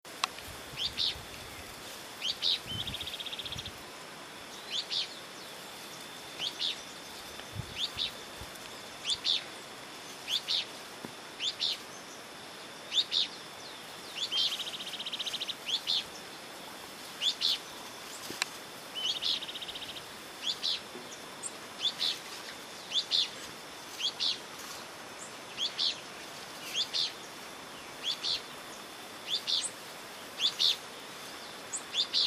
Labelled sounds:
Pale-breasted Spinetail (Synallaxis albescens)
- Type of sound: song
- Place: Viçosa, Minas Gerais, Brazil
- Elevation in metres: 800
- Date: 2011-10-03 15:30